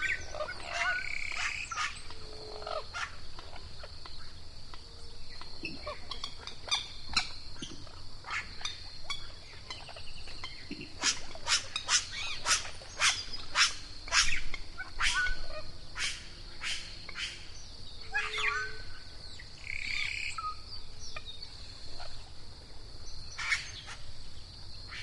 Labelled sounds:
Red-rumped Cacique (Cacicus haemorrhous)